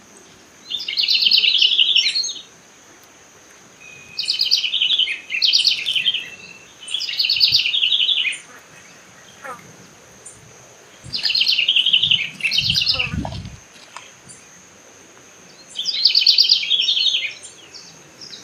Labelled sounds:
House Wren (Troglodytes aedon)
- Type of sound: duet, song
- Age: adult
- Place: Aparecida de Goiânia, Viveiro Madeira Real, Goiás, Brazil
- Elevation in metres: 750
- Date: 2022-03-26 10:21